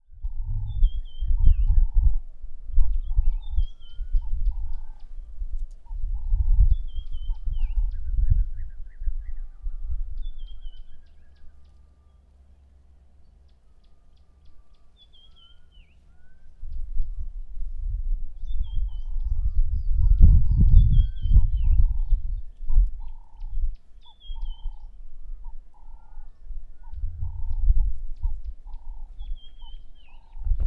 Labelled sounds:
White-browed Scrub Robin (Cercotrichas leucophrys)
- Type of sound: song
- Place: Kolwezi, Katanga, Congo (Democratic Republic)
- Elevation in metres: 1300
- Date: 2017-09-30 08:30
- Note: Two unknown birds here, the prominent three-pitch descending song throughout the recording, and a background fluttery rising then falling pitch at :08. Miombo scrubland